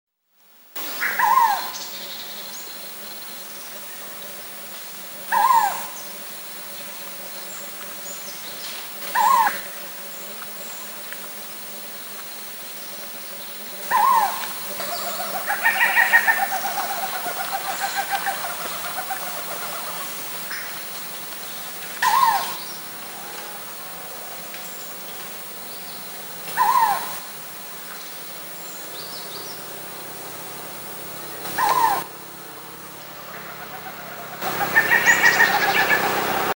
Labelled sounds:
Forest Owlet (Athene blewitti)
- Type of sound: call
- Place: Tansa, Thane, Maharashtra, India
- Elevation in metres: 90
- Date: 2014-12-08 10:00